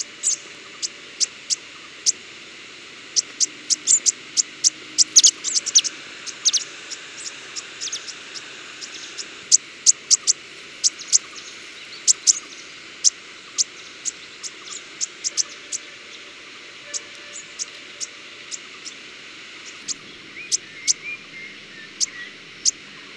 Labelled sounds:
Black-throated Sunbird (Aethopyga saturata)
- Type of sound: call